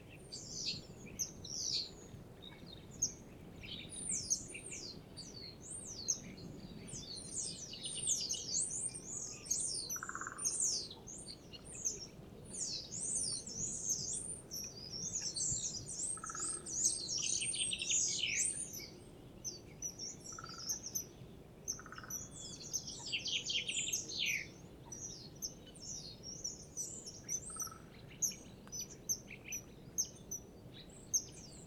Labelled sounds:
Common Kingfisher (Alcedo atthis)